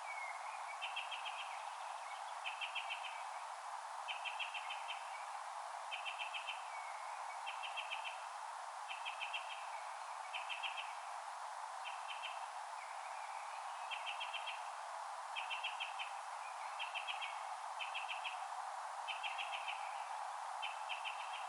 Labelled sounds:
Red Crossbill (Loxia curvirostra)
- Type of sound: call